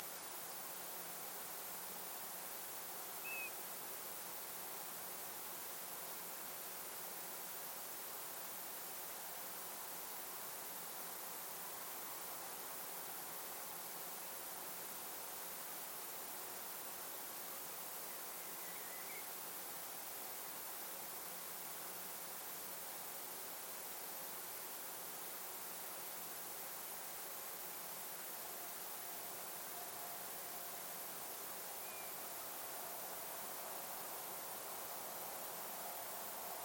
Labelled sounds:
European Golden Plover (Pluvialis apricaria)
- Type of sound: nocturnal flight call
- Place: Amersfoort, Amersfoort, Utrecht, Netherlands
- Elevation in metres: 30
- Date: 2021-03-23 00:54